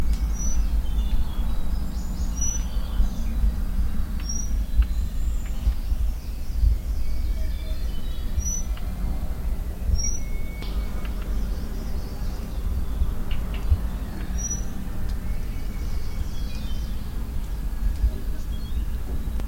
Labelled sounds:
Lesser Shortwing (Brachypteryx leucophris)
- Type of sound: call
- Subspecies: carolinae
- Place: Guangxi province, Yizhou, Beishanzhen, Shizi mountain, China
- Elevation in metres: 280
- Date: 2011-04-14